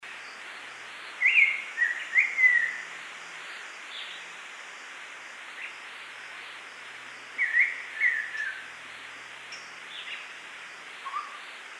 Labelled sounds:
Black-throated Grosbeak (Saltator fuliginosus)
- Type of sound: song
- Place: Rio Taquari, Parati, Rio de Janeiro, Brazil
- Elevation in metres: 635
- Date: 1997-11-01 8:23
- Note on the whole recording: DCB 197-6b